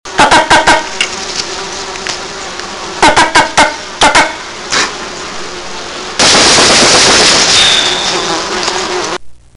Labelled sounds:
Spanish Imperial Eagle (Aquila adalberti)
- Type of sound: imitation
- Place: Montes de Toledo (near Los Yébenes), Toledo, Castilla-La Mancha, Spain
- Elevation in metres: 800
- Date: 2020-08-31 12:00